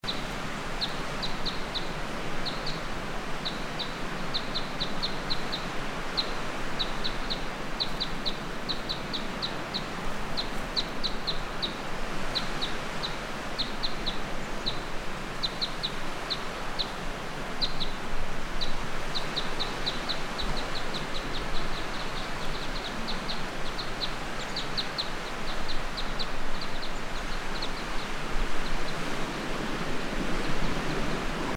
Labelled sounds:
Red Crossbill (Loxia curvirostra)
- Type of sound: call, flight call, calls given while perched followed by flight calls
- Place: Coppermine Trail, East Sooke Park, East Sooke, Vancouver Island, BC, Canada
- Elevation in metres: 5
- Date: 2012-09-15 15:11